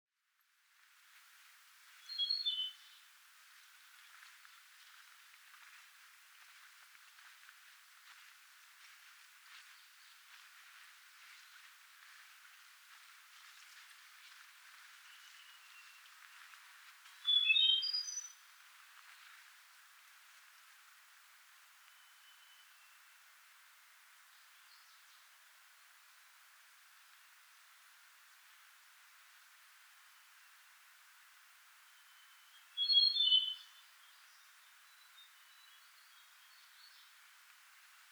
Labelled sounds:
White-tailed Robin (Myiomela leucura)
- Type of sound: song
- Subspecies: leucura
- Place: Wu Wei Temple, Dali, Yunnan, China
- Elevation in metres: 2300
- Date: 2021-07-18 12:00